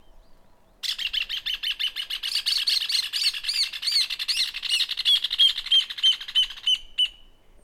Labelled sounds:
Rufous Hornero (Furnarius rufus)
- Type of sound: duet, song
- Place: Soldini, Rosario, Santa Fe, Argentina
- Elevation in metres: 40
- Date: 2022-09-10 09:00
- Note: Posados en una Gleditsia triacanthos sobre el Arroyo Saladillo Perches in the Gleditsia triacanthos over the Saladillo river